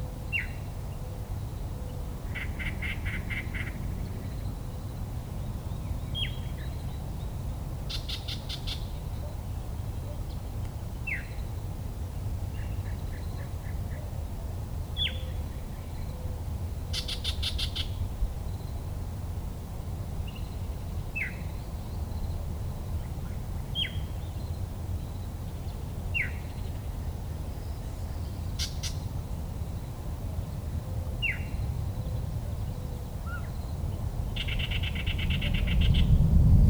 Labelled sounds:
Yellow-breasted Chat (Icteria virens)
- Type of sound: song